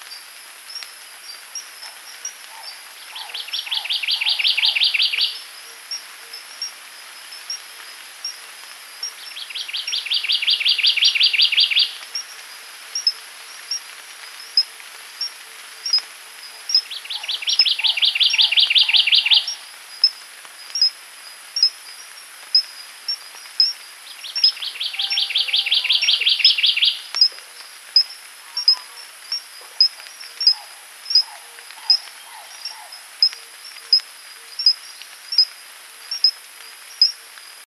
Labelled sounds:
Evergreen Forest Warbler (Bradypterus lopezi)
- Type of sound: song